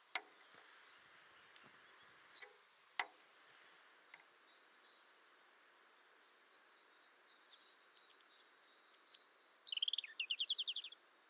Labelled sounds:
European Robin (Erithacus rubecula)
- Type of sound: song